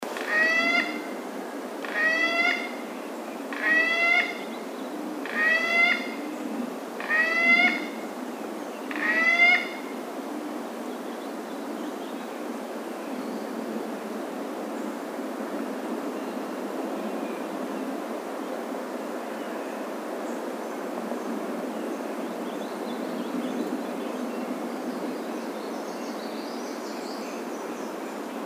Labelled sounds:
Black-billed Mountain Toucan (Andigena nigrirostris)
- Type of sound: song
- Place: R. N. Rio Blanco, Caldas, Colombia
- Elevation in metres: 2650
- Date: 2007-05-31 06:55